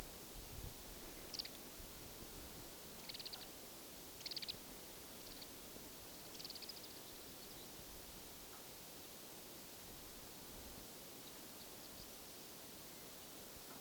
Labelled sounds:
Thick-billed Longspur (Rhynchophanes mccownii)
- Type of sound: call
- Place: Kevin Rim, Toole County, Montana, United States
- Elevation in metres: 1200
- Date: 2017-04-23 15:17